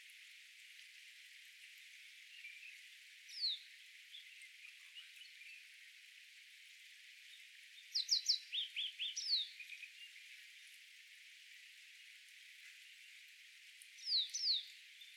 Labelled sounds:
African Pied Wagtail (Motacilla aguimp)
- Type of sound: call